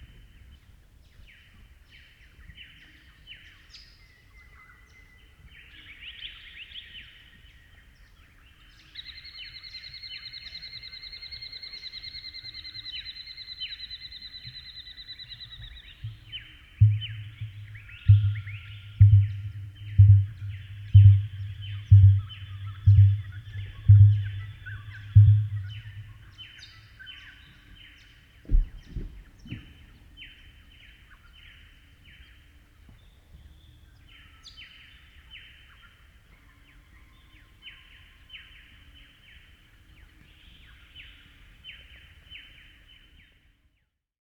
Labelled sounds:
Emu (Dromaius novaehollandiae)
- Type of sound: song